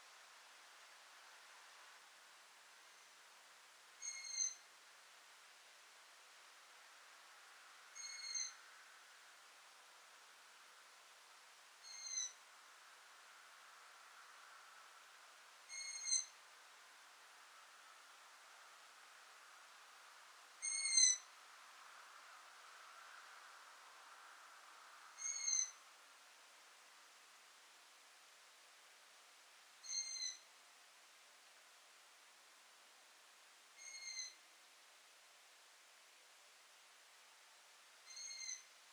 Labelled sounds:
Long-eared Owl (Asio otus)
- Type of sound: call